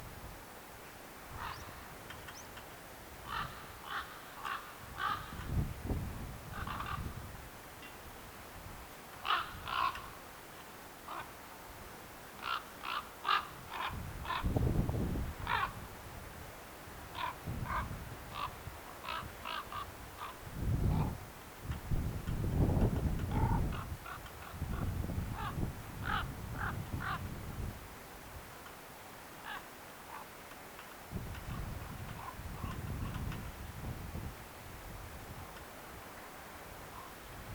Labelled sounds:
Northern Raven (Corvus corax)
- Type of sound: call, flight call
- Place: Schlappinerjoch, Gargellen, Bez. Bludenz, Vorarlberg, Austria
- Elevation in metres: 2200
- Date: 2021-09-26 07:45
- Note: 2 birds flying, mountain pass, 2200m